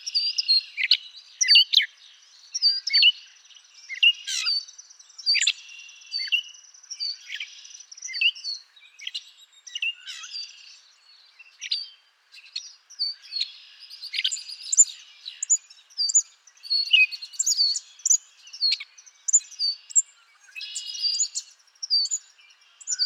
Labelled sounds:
Grey Catbird (Dumetella carolinensis)